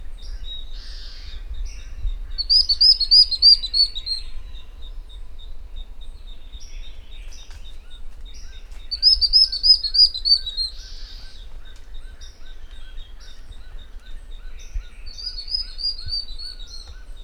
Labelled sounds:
White-bibbed Antbird (Myrmoderus loricatus)
- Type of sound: song
- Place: Macarani, Bahia, Brazil
- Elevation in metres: 320
- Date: 2016-09-21 10:00